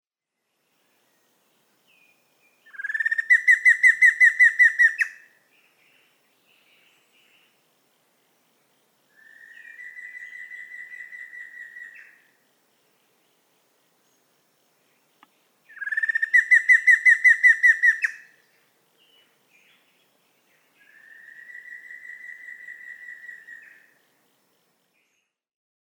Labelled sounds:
Giant Antshrike (Batara cinerea)
- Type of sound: song
- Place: São José dos Campos-São Paulo, Brazil
- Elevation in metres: 1
- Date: 2011-03-17 15:00